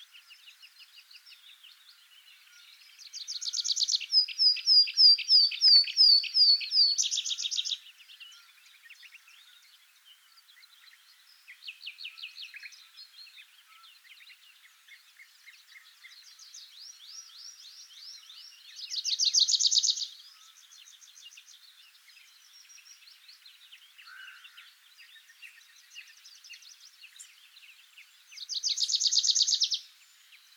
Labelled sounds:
Tree Pipit (Anthus trivialis)
- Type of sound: song